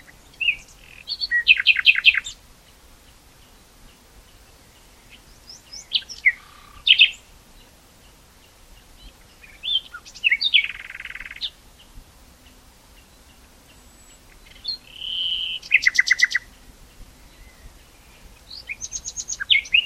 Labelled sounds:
Common Nightingale (Luscinia megarhynchos)
- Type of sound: song